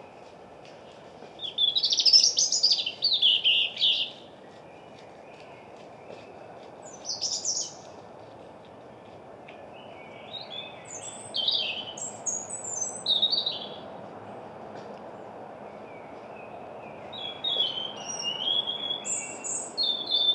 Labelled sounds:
European Robin (Erithacus rubecula)
- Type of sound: song